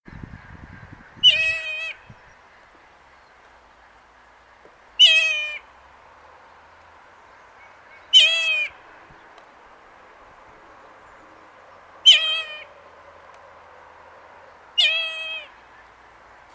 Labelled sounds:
Tasmanian Nativehen (Tribonyx mortierii)
- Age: juvenile
- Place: Deloraine, Meander Valley Council, Tasmania, Australia
- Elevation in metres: 260
- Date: 2007-02-25 14:00